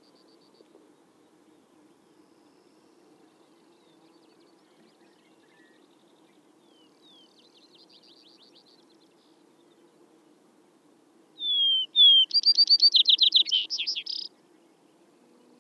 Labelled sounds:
Vesper Sparrow (Pooecetes gramineus)
- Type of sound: song